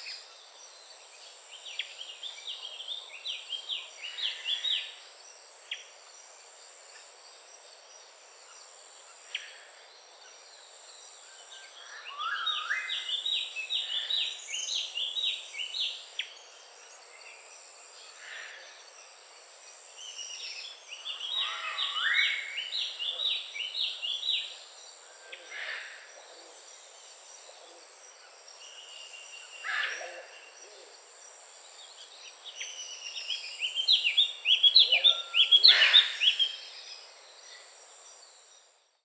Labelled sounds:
Fairy Gerygone (Gerygone palpebrosa)
- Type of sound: song